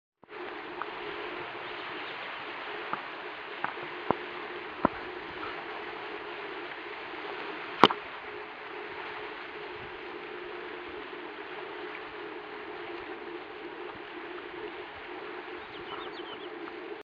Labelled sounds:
Red-flanked Bluetail (Tarsiger cyanurus)
- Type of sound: song
- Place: Skellefteå Municipality, Västerbottens län, Sweden
- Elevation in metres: 0
- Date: 2016-06-06 08:45